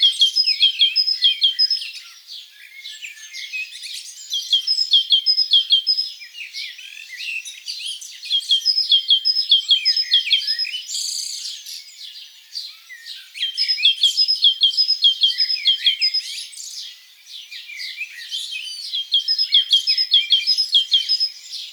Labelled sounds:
Great Tit (Parus major)
- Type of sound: song